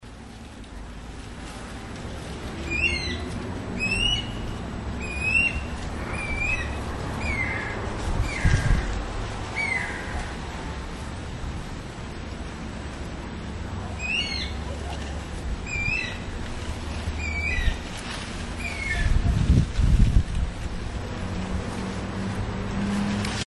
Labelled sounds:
Guira Cuckoo (Guira guira)
- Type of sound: Call
- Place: Sorocaba, São Paulo, Brazil
- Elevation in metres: 570
- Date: 2008-04-23 17:30